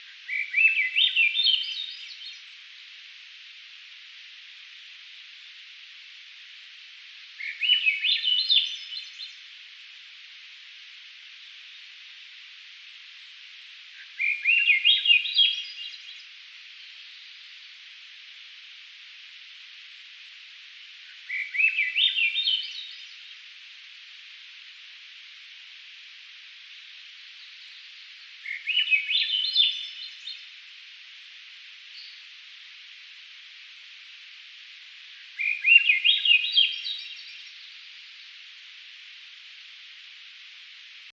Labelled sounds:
Swainson's Thrush (Catharus ustulatus)
- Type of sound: song